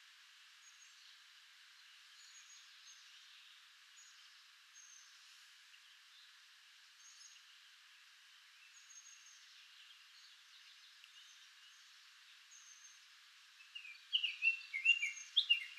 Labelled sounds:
Summer Tanager (Piranga rubra)
- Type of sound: song